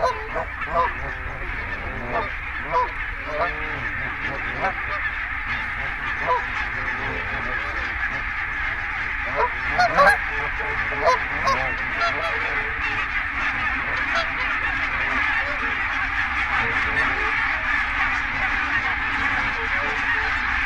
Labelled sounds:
Barnacle Goose (Branta leucopsis)